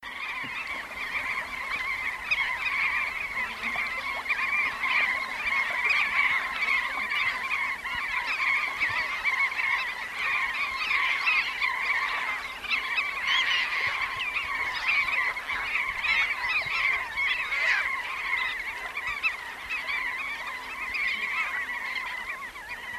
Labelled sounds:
Crab-plover (Dromas ardeola)
- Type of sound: flight call
- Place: Barr al Hikman, Oman
- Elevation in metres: 0
- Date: 2019-11-09 07:00